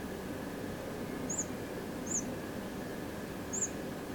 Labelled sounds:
Hawfinch (Coccothraustes coccothraustes)
- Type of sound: flight call
- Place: Arrondissement de Lyon (near Champagne-au-Mont-d'Or), Rhône, Auvergne-Rhône-Alpes, France
- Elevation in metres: 280
- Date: 2023-11-12 07:00